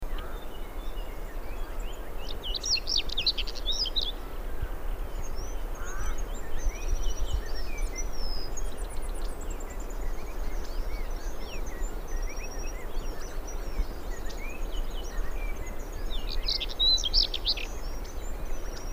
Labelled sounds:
African Stonechat (Saxicola torquatus)
- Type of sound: song
- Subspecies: salax
- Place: Ngo-Ketunjia, Northwest, Cameroon
- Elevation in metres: 2387
- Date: 2012-11-20 06:00
- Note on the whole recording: Male sung from the top of dead tree